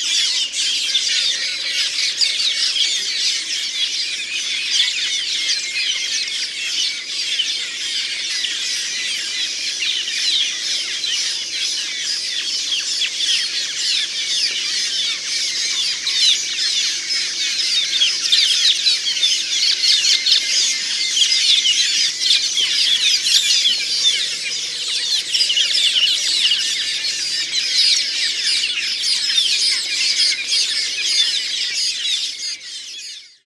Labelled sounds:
Metallic Starling (Aplonis metallica)
- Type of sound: call